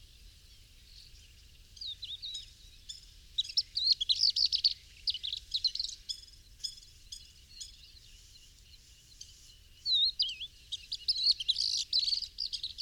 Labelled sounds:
Crested Lark (Galerida cristata)
- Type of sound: song